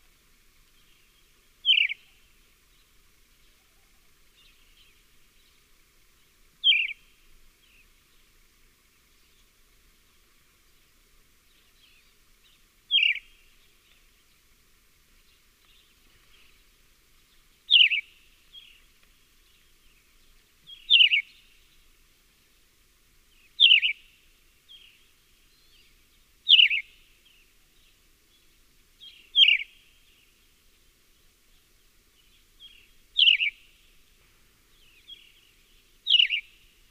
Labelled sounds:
Blackstart (Oenanthe melanura)
- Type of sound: song